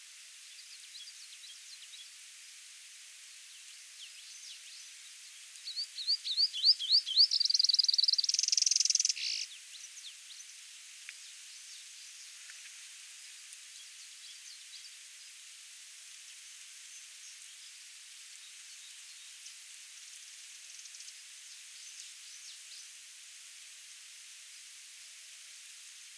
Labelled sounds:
Cinnamon-rumped Seedeater (Sporophila torqueola)
- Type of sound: song
- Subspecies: atriceps
- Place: Topolobampo, Ahome, Sinaloa, Mexico
- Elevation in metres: 40
- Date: 2020-07-02 07:00